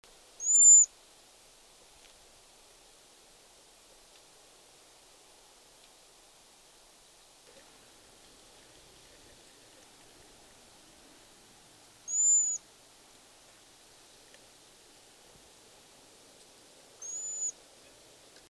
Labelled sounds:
Cedar Waxwing (Bombycilla cedrorum)
- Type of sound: call
- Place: Zzyzx--Desert Studies Center, Baker, San Bernardino County, California, United States
- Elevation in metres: 280
- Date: 2015-05-11 15:27